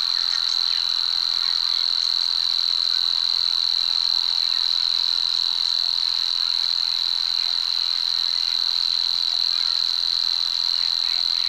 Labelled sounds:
Savi's Warbler (Locustella luscinioides)
- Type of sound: song